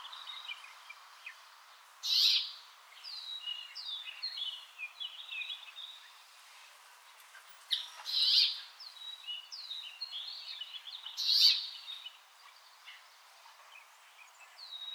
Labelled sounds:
Brambling (Fringilla montifringilla)
- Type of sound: call